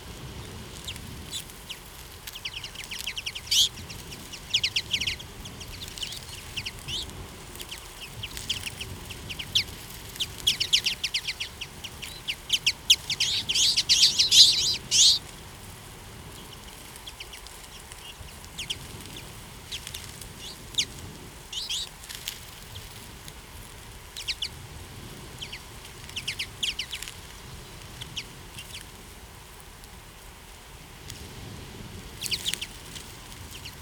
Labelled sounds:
Twite (Linaria flavirostris)
- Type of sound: call